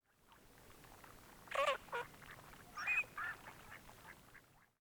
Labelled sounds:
Eurasian Teal (Anas crecca)
- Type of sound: call
- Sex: female, male
- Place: Gmina Krzywiń (near Krzywiń), Powiat kościański, Wielkopolskie, Poland
- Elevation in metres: 70
- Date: 2021-08-12 00:16